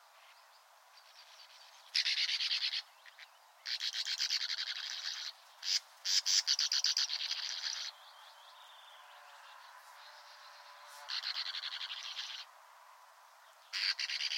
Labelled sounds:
Sand Martin (Riparia riparia)
- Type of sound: flight call, song
- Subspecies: riparia
- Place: Tisnessvingen, Tromsø, Troms, Norway
- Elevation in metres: 10
- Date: 2016-05-29 08:30
- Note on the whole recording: Placed mic below breeding colony so sounds are as they approach nest site. Zoom H5 and telinga stereo